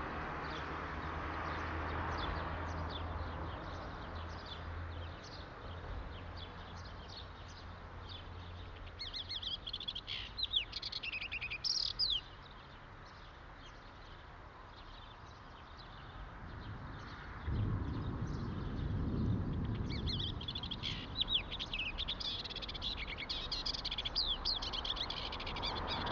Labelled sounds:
Sykes's Warbler (Iduna rama)
- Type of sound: song
- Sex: male
- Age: adult
- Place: Yasuj, Kohgiluyeh and Boyer-Ahmad Province, Iran
- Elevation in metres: 1800
- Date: 2021-05-04 11:30